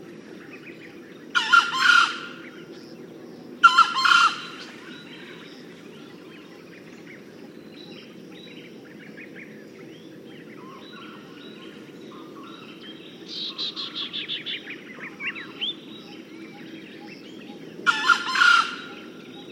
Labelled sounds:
Green Junglefowl (Gallus varius)
- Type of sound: call
- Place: Gerokgak, Kabupaten Buleleng, Bali, Indonesia
- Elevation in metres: 40
- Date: 2017-06-23 07:30